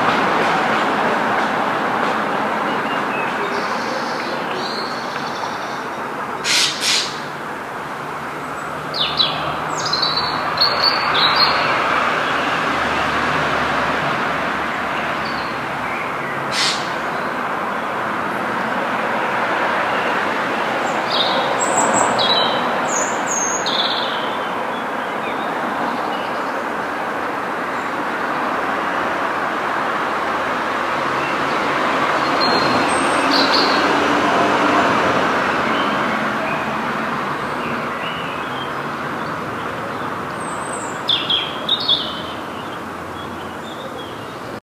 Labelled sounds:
Eurasian Jay (Garrulus glandarius)